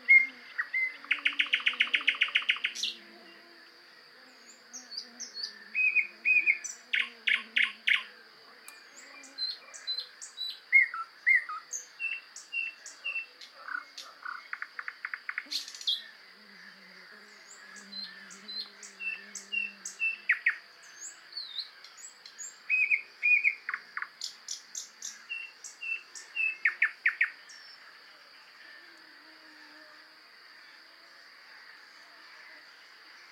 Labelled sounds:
Thrush Nightingale (Luscinia luscinia)
- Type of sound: song